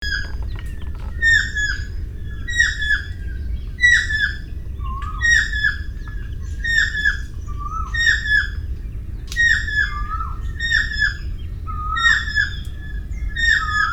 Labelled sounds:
Stork-billed Kingfisher (Pelargopsis capensis)
- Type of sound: call
- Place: Tiswadi (near Neura-O-Grande), North Goa, Goa, India
- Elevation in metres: 0
- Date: 2011-03-29 09:45